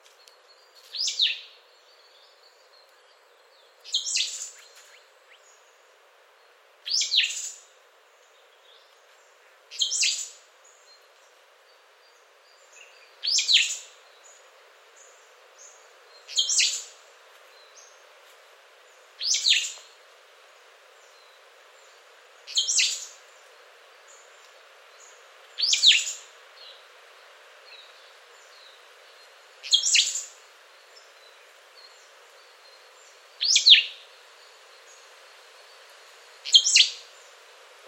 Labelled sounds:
Buff-banded Thicketbird (Cincloramphus bivittatus)
- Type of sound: song
- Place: Camplong Forest Patch, West Timor, Indonesia
- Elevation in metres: 240
- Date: 2017-06-11 08:30